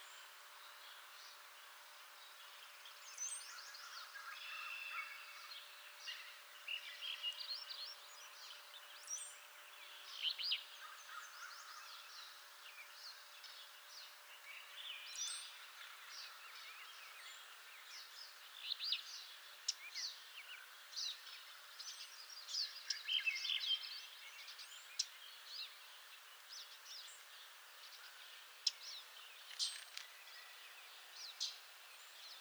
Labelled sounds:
Common Yellowthroat (Geothlypis trichas)
- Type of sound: song